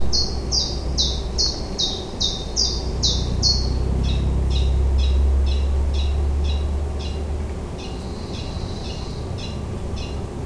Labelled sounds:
Common Chiffchaff (Phylloscopus collybita)
- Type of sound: song
- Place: Contra Cassone, Etna, Provincia di Catania, Sicilia, Italy
- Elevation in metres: 1500
- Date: 2019-07-18 11:18
- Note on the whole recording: SNR 31dB(ISO/ITU)